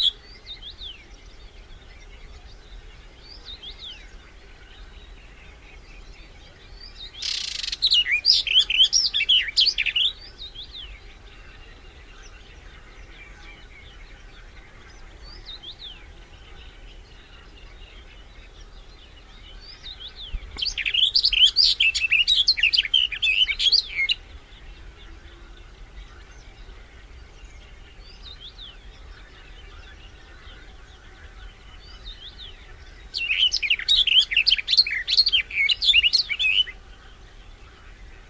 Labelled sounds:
Barred Warbler (Curruca nisoria)
- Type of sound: song